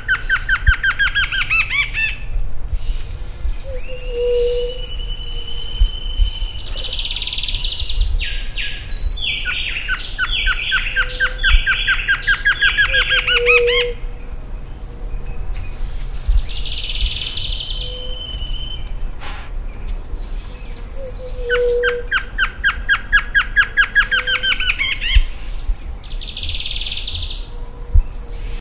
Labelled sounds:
Black-crested Antshrike (Sakesphorus canadensis)
- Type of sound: call